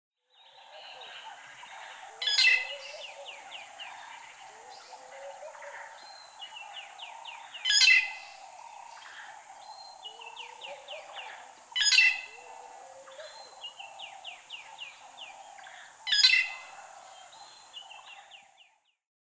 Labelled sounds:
Fork-tailed Drongo (Dicrurus adsimilis)
- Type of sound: call
- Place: Omaruru area west, Namibia
- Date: 2016-11-11 7:00